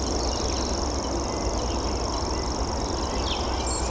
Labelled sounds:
Common Grasshopper Warbler (Locustella naevia)
- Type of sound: song
- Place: Arrondissement de Lisieux (near Bavent), Calvados, Normandie, France
- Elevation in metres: 0
- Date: 2023-04-05 08:00